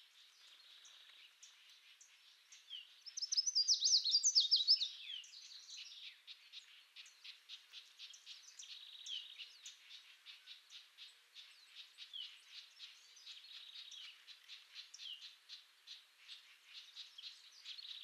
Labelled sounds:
Red-faced Warbler (Cardellina rubrifrons)
- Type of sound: song